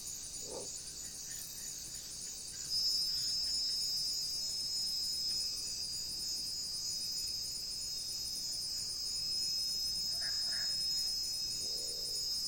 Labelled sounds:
Great Potoo (Nyctibius grandis)
- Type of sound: song